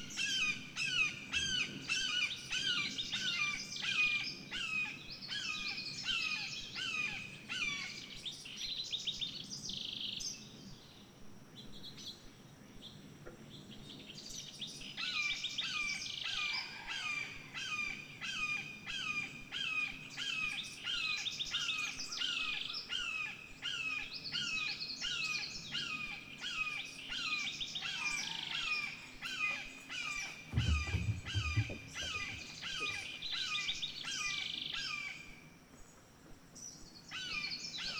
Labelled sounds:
Red-shouldered Hawk (Buteo lineatus)
- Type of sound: begging call